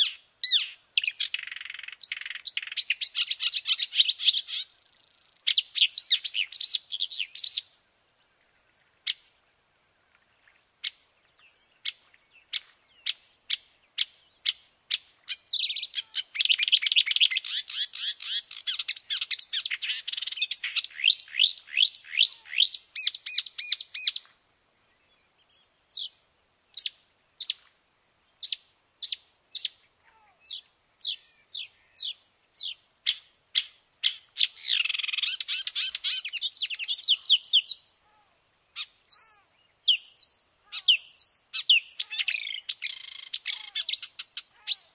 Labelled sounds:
Marsh Warbler (Acrocephalus palustris)